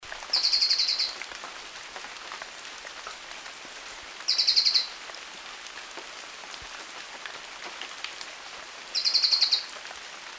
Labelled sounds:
Silvery-fronted Tapaculo (Scytalopus argentifrons)
- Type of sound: call
- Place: Panama Cerro Santiago, Comarca Ngäbe-Buglé, Panama
- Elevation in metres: 1600
- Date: 2011-06-23